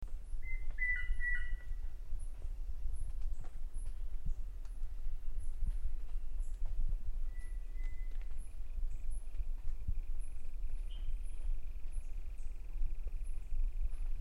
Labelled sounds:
Yellow-breasted Antpitta (Grallaria flavotincta)
- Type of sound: song
- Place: Mindo, Pichincha, Ecuador
- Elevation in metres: 1500
- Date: 2006-04-11 10:00